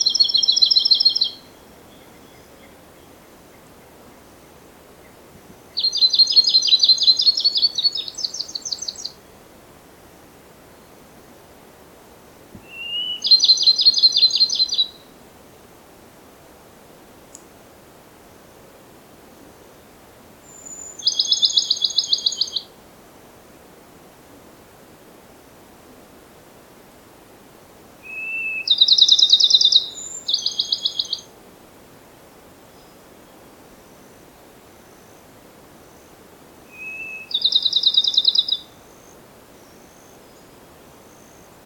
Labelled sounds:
Bachman's Sparrow (Peucaea aestivalis)
- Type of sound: song